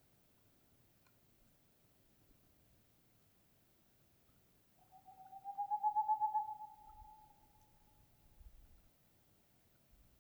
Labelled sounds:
Boreal Owl (Aegolius funereus)
- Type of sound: song